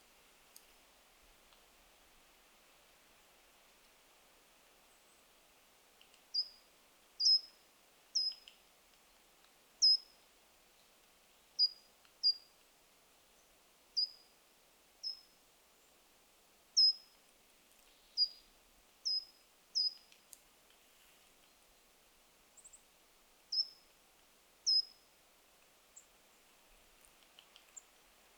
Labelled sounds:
Short-toed Treecreeper (Certhia brachydactyla)